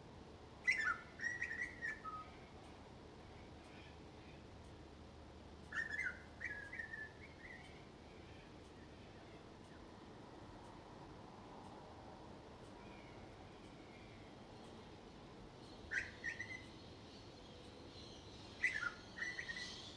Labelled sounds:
Grey Butcherbird (Cracticus torquatus)
- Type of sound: dawn song